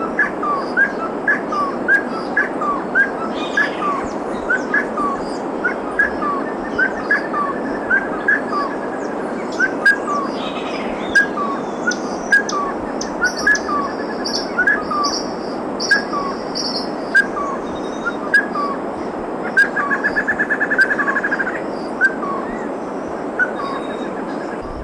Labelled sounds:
Chestnut-headed Crake (Rufirallus castaneiceps)
- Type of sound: duet